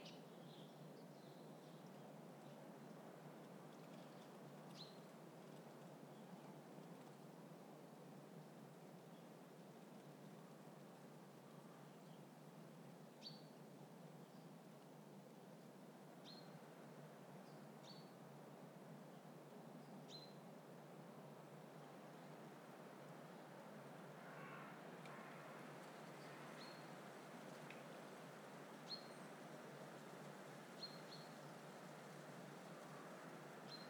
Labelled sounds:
Common Chaffinch (Fringilla coelebs)
- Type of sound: call